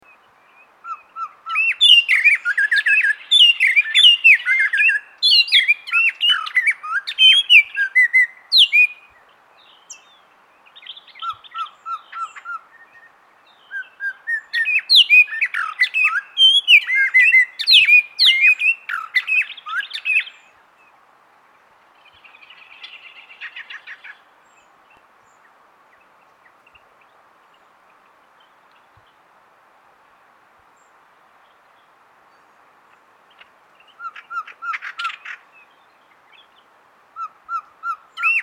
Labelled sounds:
Spotted Palm Thrush (Cichladusa guttata)
- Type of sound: song
- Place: Melka Ghuba, Oromia, Ethiopia
- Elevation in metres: 750
- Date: 2015-12-20